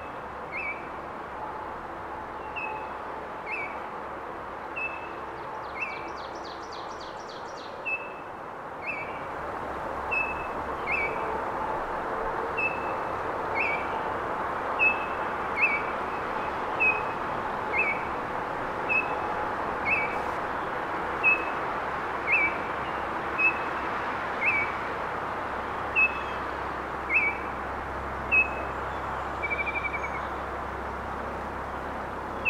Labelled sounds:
Baltimore Oriole (Icterus galbula)
- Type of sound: song